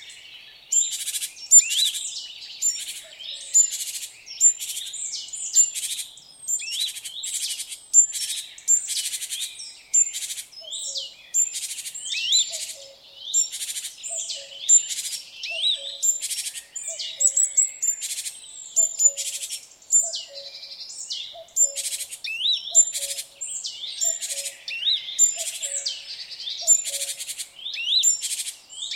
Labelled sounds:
Great Tit (Parus major)
- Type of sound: alarm call